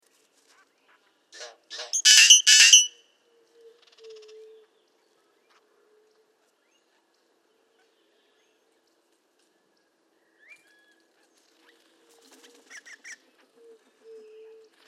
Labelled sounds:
Mexican Cacique (Cassiculus melanicterus)
- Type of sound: call
- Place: Panuco Road, Sinaloa, Mexico
- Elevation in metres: 600
- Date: 2019-04-19 09:10
- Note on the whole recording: widely spaced display calls and calls from a pair high in a tree